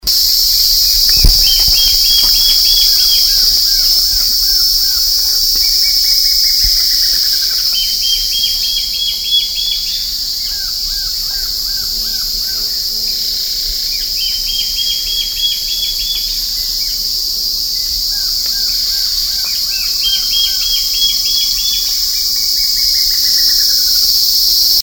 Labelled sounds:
Rufous-breasted Leaftosser (Sclerurus scansor)
- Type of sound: song
- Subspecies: cearensis
- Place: Serra de Baturite, Ceara, Brazil
- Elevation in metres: 550
- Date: 1998-03-17 05:37